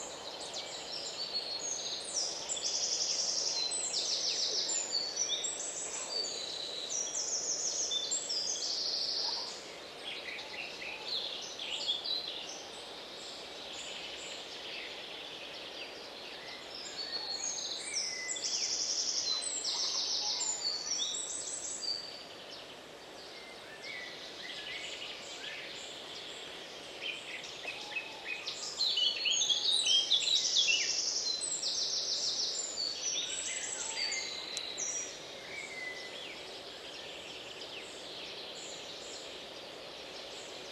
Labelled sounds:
Eurasian Wren (Troglodytes troglodytes)
- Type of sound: song